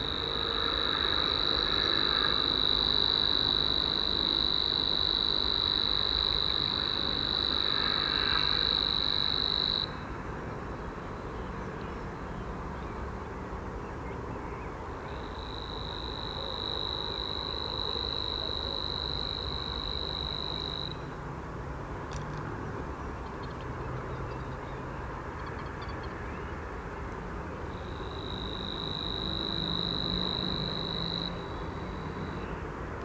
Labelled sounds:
Savi's Warbler (Locustella luscinioides)
- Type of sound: song